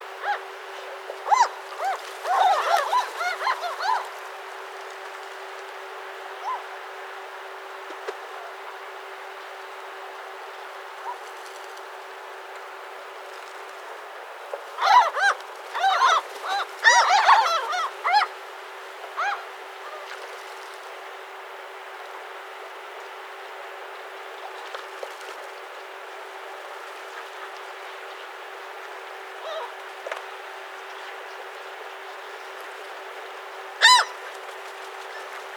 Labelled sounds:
White-eyed Gull (Ichthyaetus leucophthalmus)
- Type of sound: call
- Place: Wadi El Gemal National Park, Red Sea Governate, Egypt
- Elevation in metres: 10
- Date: 2013-07-29 8:15
- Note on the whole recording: group of birds calling from a hotel pool